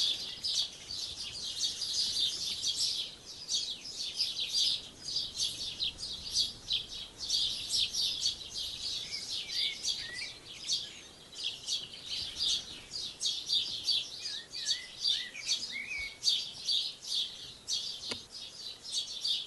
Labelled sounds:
House Sparrow (Passer domesticus)